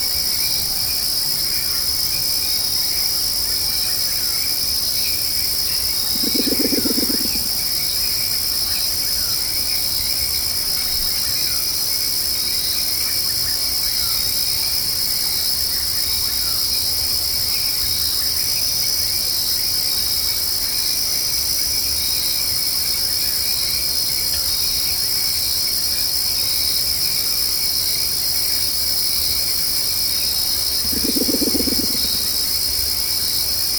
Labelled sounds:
Tawny-browed Owl (Pulsatrix koeniswaldiana)
- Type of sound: song